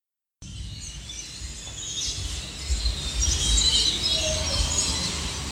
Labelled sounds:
Asian Glossy Starling (Aplonis panayensis)
- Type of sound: call
- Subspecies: strigata
- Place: Kuching City Center, Bahagian Kuching, Sarawak, Malaysia
- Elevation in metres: 20
- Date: 2018-09-28 18:37
- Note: Raw recording taken during late evening near a large tree that was in a car park in city center. Perhaps hundreds of birds were perched on the tree ready to roost. Same group as XC442861